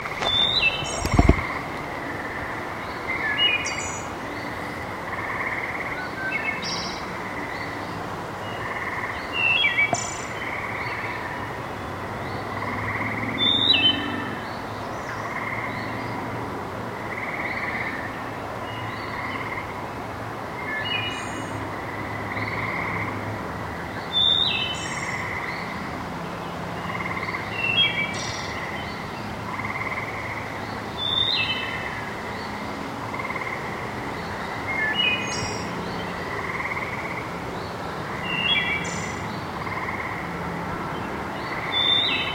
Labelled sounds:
Wood Thrush (Hylocichla mustelina)
- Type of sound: song
- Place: Quarry Road, Waterville, Kennebec County, Maine, United States
- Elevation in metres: 50
- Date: 2016-06-19 20:43
- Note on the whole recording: Recorded at dusk in an area with conifers (mostly eastern white pine and eastern hemlock) and deciduous hardwoods. There's a river about 100 m to the west. Frogs are also audible in the background. Equipment: Sony PCM-M10 and a Sennheiser MKE-400. Modifications to the file: cropped